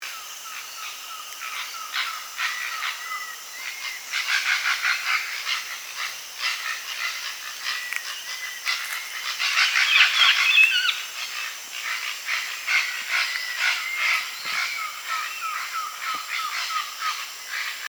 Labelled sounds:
Curl-crested Aracari (Pteroglossus beauharnaisii)
- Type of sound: call
- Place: Cristalino Jungle Lodge, Alta Floresta, Mato Grosso, Brazil
- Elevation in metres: 260
- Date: 2018-10-14 08:00